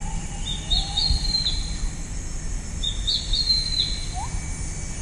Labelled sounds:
Blyth's Hawk-Eagle (Nisaetus alboniger)
- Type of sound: call
- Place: Johor, Panti Forest Reserve, Ridge Trail, Malaysia
- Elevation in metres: 20
- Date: 2011-04-03